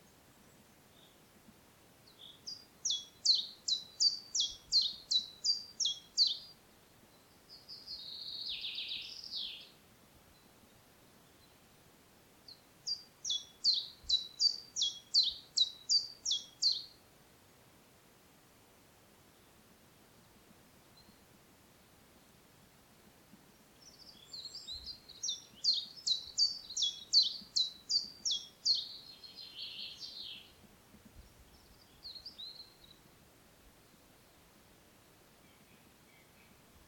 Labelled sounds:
Common Chiffchaff (Phylloscopus collybita)
- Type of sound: song